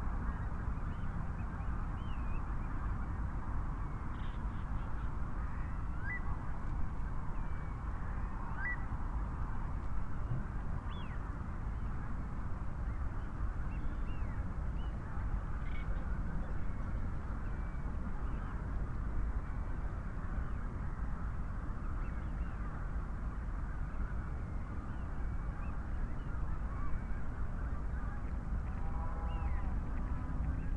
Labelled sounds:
Pink-footed Goose (Anser brachyrhynchus)